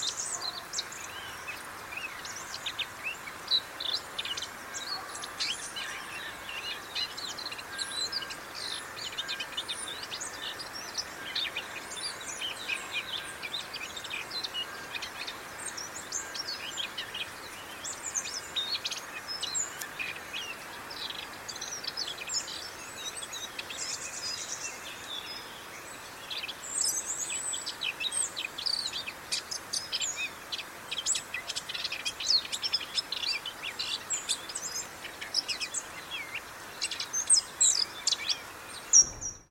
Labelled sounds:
Eurasian Blackcap (Sylvia atricapilla)
- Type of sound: song